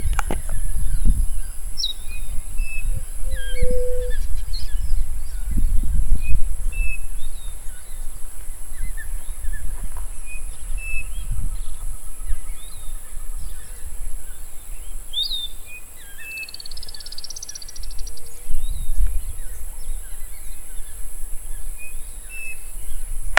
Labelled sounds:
Striped Cuckoo (Tapera naevia)
- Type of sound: song
- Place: Fields near Dos Brazos Osa Peninsula, Costa Rica
- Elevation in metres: 30
- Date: 2020-03-06 16:00